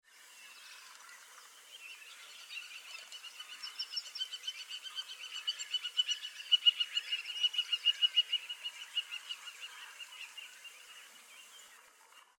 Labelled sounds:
Eastern Grey Woodpecker (Dendropicos spodocephalus)
- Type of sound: flight call
- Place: Tarangire National Park, Manyara, Tanzania
- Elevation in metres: 1200
- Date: 2011-11-11 07:07